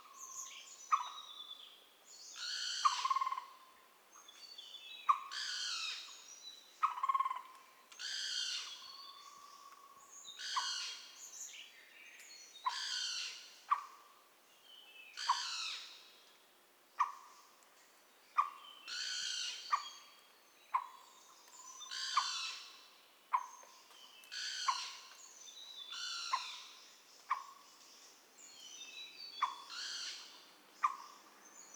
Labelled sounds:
Blue-throated Barbet (Psilopogon asiaticus)